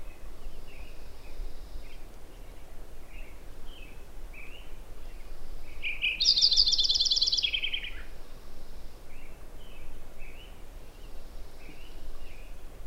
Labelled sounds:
Lincoln's Sparrow (Melospiza lincolnii)
- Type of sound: song